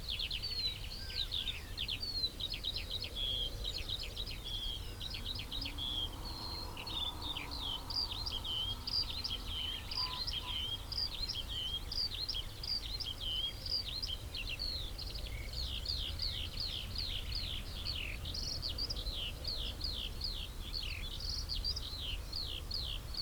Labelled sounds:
Eurasian Skylark (Alauda arvensis)
- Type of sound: song